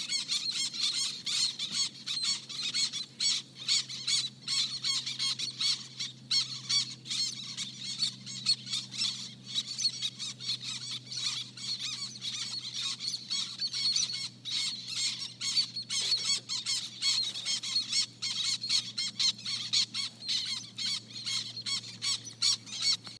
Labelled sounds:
Black Tern (Chlidonias niger)
- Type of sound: alarm call